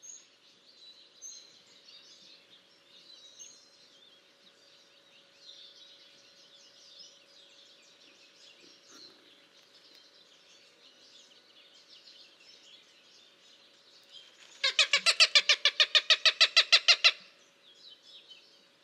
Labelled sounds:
Cooper's Hawk (Accipiter cooperii)
- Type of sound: call